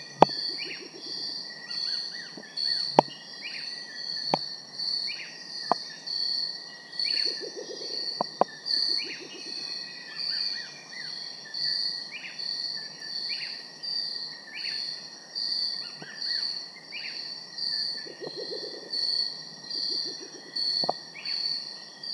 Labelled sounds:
Tawny-browed Owl (Pulsatrix koeniswaldiana)